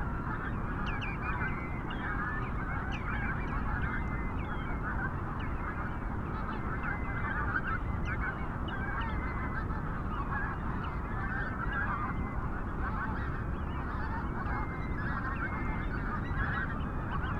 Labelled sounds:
Pink-footed Goose (Anser brachyrhynchus)